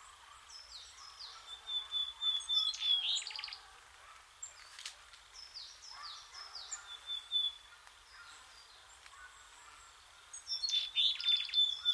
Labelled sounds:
Willow Tit (Poecile montanus)
- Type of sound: song